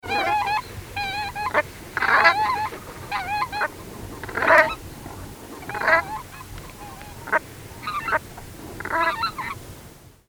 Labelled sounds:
Brant Goose (Branta bernicla)
- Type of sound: call
- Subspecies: nigricans
- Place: Russkny Kushka Spit, Anadyrsky District, Chukotka Autonomous Okrug, Russian Federation
- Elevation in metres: 10
- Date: 2017-06-11 09:00
- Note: Flying over, followed by a Greater White-fronted Goose